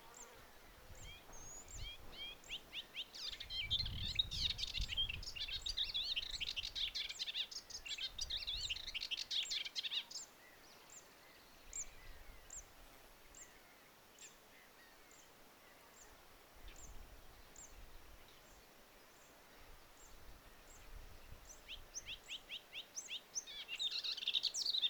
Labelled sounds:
Melodious Warbler (Hippolais polyglotta)
- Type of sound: song